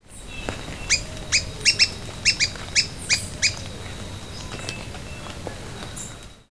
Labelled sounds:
White-throated Spadebill (Platyrinchus mystaceus)
- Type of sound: call
- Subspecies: cancromus
- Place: Ferraz, Rio Claro, São Paulo, Brazil
- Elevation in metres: 600
- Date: 2019-09-01 06:40